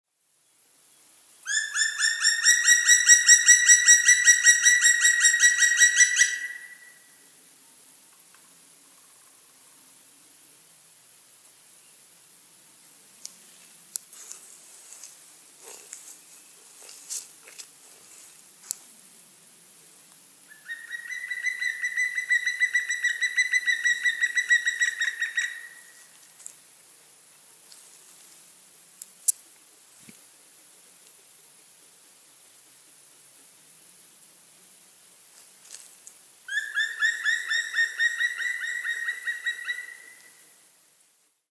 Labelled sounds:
Black Woodpecker (Dryocopus martius)
- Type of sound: song
- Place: Łuków (near Zastawie), łukowski, Lubelskie, Poland
- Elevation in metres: 190
- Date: 2014-02-28 07:00